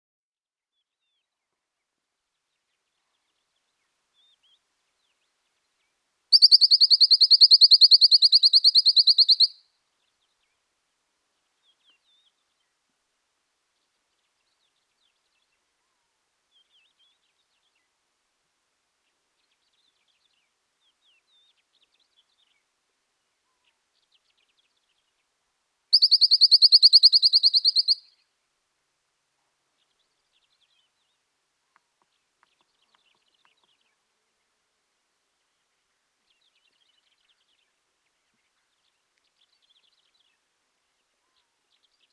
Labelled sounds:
Pleske's Ground Jay (Podoces pleskei)
- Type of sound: song
- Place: Khar Turan National Park (near Biyārjomand), Shahrud, Semnan, Iran
- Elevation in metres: 1100
- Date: 2017-04-19 07:11